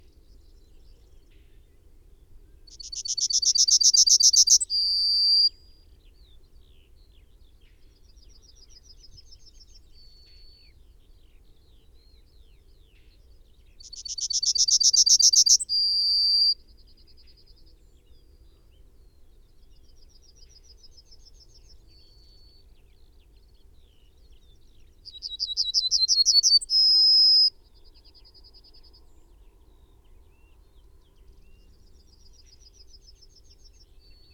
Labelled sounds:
Yellowhammer (Emberiza citrinella)
- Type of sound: song
- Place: Ryedale District (near West Lutton), North Yorkshire, England, United Kingdom
- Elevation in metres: 100
- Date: 2017-07-11 06:38